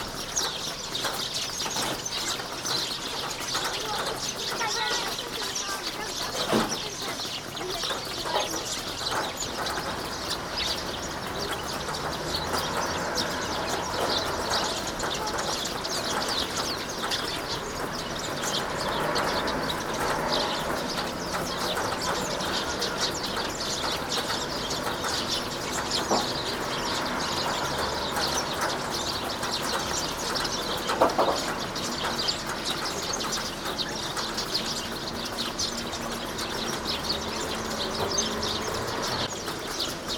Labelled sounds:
Eurasian Tree Sparrow (Passer montanus)
- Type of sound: choral chirping